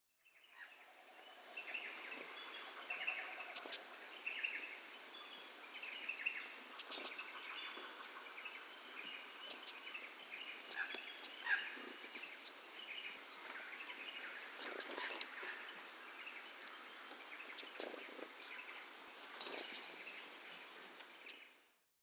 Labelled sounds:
Striated Thornbill (Acanthiza lineata)
- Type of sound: call
- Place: Dunn's Swamp, Wollemi National Park, New South Wales, Australia
- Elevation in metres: 650
- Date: 2020-06-30 08:00